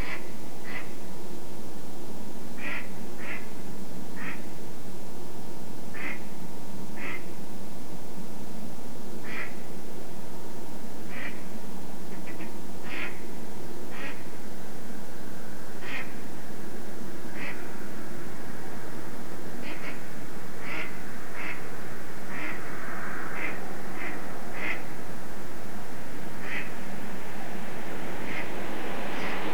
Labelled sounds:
Mallard (Anas platyrhynchos)
- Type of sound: nocturnal flight call